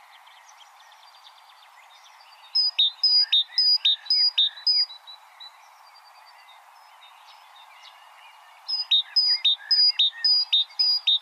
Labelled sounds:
Great Tit (Parus major)
- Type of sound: song